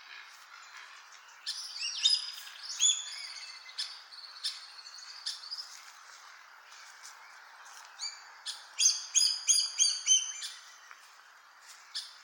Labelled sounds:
Common Black Hawk (Buteogallus anthracinus)
- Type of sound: song